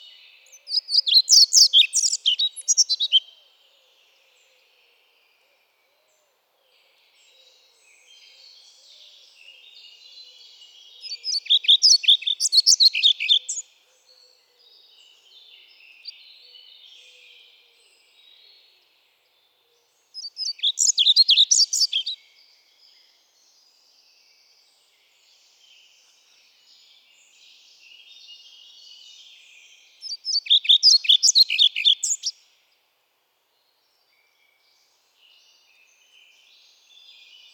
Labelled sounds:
European Pied Flycatcher (Ficedula hypoleuca)
- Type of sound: song
- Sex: male
- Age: adult
- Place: Kreisfreie Stadt Frankfurt am Main (near Frankfurt am Main), Darmstadt, Hessen, Germany
- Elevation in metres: 170
- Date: 2021-05-30 08:00